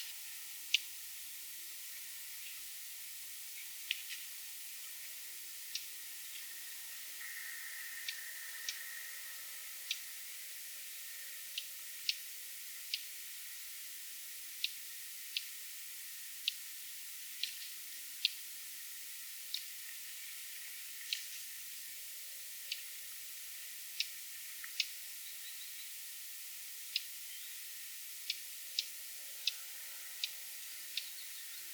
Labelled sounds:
Dusky Warbler (Phylloscopus fuscatus)